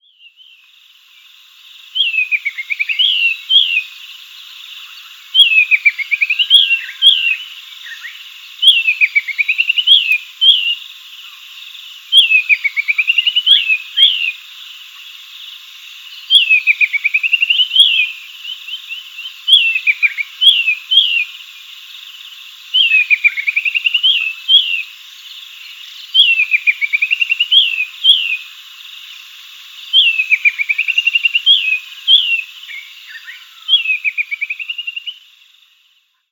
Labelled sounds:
White-throated Robin-Chat (Cossypha humeralis)
- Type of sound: dawn song
- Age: adult
- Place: City of Matlosana (near Klerksdorp), Southern DC, North West, South Africa
- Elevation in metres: 1400
- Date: 2021-01-20 05:30
- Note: Calling from thick stand of thorn trees against hill